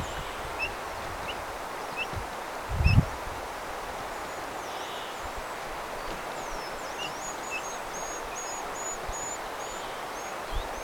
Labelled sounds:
Siberian Nuthatch (Sitta arctica)